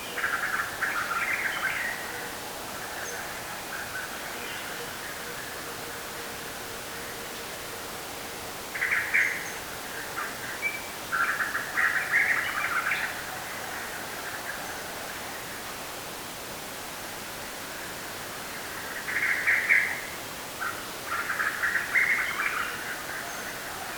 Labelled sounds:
Little Greenbul (Eurillas virens)
- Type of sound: song